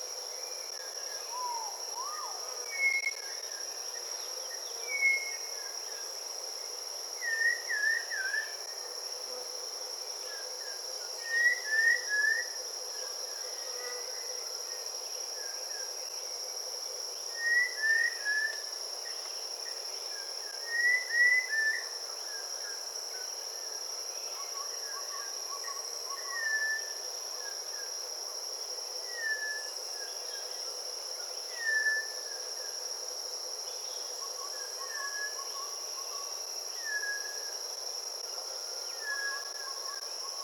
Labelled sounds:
Rufous-tailed Shama (Copsychus pyrropygus)
- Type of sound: song